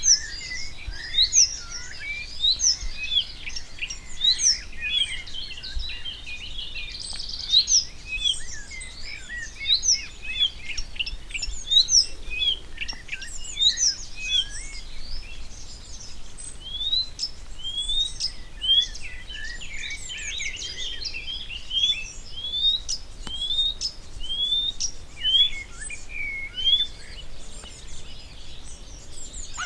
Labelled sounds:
Blyth's Reed Warbler (Acrocephalus dumetorum)
- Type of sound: song